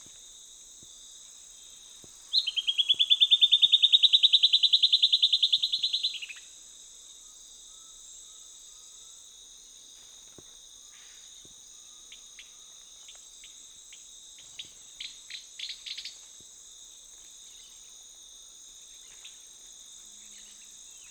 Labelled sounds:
Silvered Antbird (Sclateria naevia)
- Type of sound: call, song, subsong
- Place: Baures, Itenez, Beni Department, Bolivia
- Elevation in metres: 170
- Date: 2021-05-18 16:47